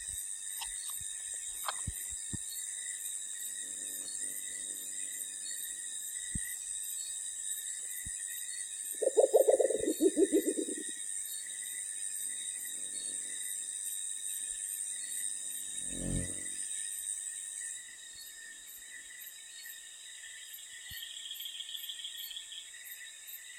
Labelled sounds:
Tawny-browed Owl (Pulsatrix koeniswaldiana)
- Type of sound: song